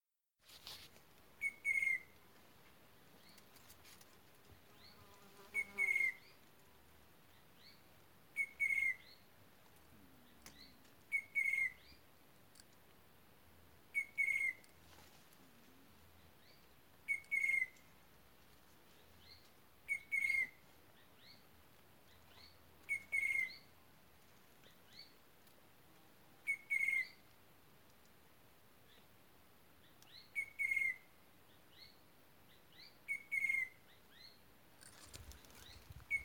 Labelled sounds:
Equatorial Antpitta (Grallaria saturata)
- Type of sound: song
- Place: Santa Rosa De Cabal, Risaralda, Colombia
- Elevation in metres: 3200
- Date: 2018-06-24 10:00